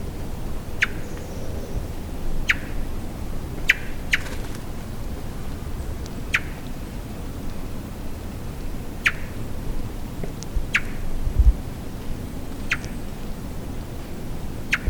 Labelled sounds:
Varied Thrush (Ixoreus naevius)
- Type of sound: call